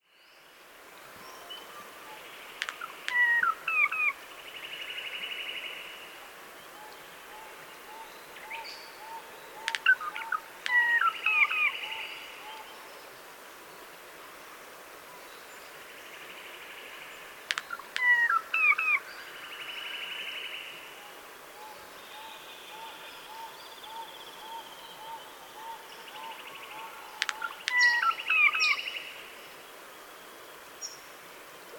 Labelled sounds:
Regent Honeyeater (Anthochaera phrygia)
- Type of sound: call, song
- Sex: male
- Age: adult
- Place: Capertee National Park, New South Wales, Australia
- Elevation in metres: 440
- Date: 2016-08-29 09:00
- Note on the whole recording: Unpaired adult male. Colour-banded BMWN (Blue-Metal, White-Black). Clipped Blue Mountains song type. Present in same location again the following year. High pass filter applied in editing